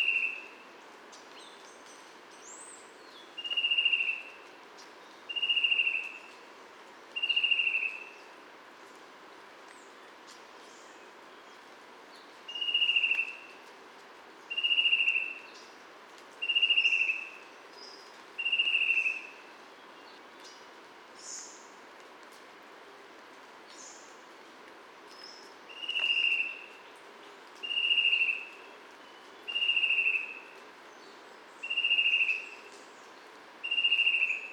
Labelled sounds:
Chestnut-breasted Cuckoo (Cacomantis castaneiventris)
- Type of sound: song